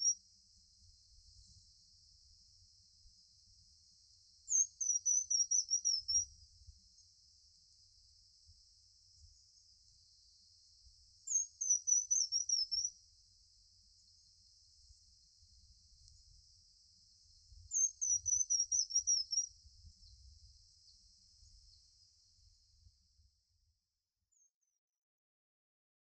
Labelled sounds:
Nepal Cupwing (Pnoepyga immaculata)
- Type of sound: song